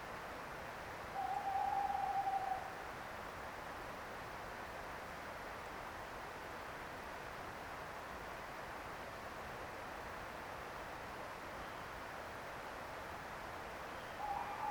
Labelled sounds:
Tawny Owl (Strix aluco)
- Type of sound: song